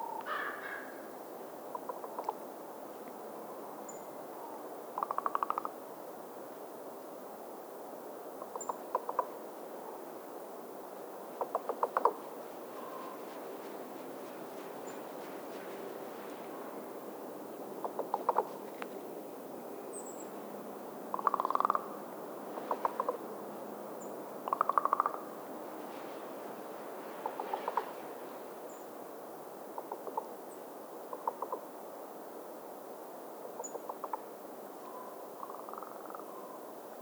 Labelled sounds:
Northern Raven (Corvus corax)
- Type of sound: call
- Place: Stony Man Overlook, SNP, Page County, Virginia, United States
- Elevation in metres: 950
- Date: 2024-02-06 10:55